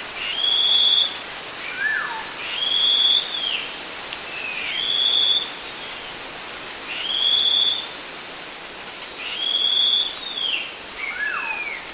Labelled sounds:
Black-bibbed Monarch (Symposiachrus mundus)
- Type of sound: call